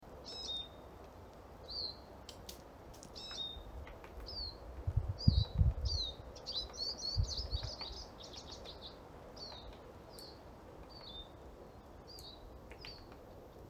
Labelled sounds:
Eurasian Siskin (Spinus spinus)
- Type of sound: flight call, song
- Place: Mölndal, Mölndal Municipality, Västra Götaland County, Sweden
- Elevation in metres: 90
- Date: 2022-03-21 15:10